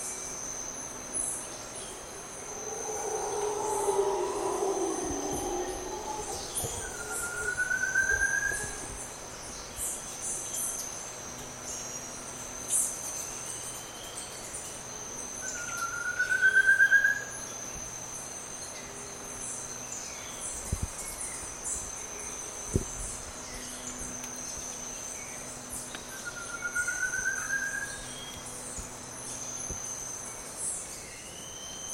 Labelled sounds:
Thicket Antpitta (Hylopezus dives)